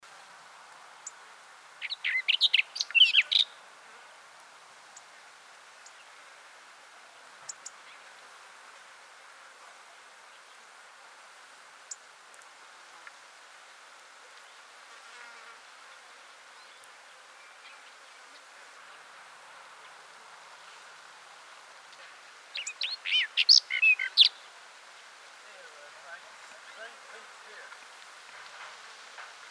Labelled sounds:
Barred Warbler (Curruca nisoria)
- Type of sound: song
- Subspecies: merzbacheri
- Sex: male
- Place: Dalanzadgad farm, Umnugovi, Mongolia
- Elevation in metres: 1500
- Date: 2018-06-11 07:31